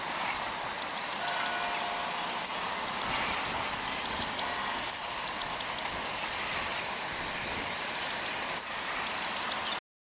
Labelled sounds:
European Robin (Erithacus rubecula)
- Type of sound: call
- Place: Ploubazlanec, Côtes-d'Armor, Bretagne, France
- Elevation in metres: 10
- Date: 2020-09-30 11:00